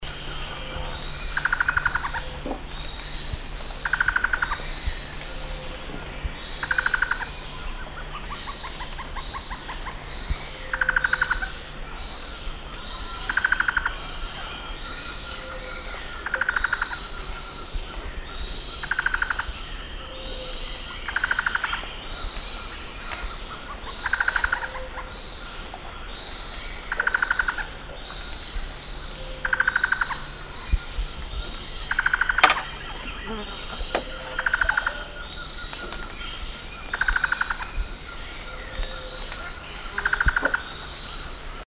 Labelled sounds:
Blue-crowned Trogon (Trogon curucui)
- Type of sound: call
- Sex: male
- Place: Itaituba, Para, Brazil
- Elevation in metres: 100
- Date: 2013-02-05 07:00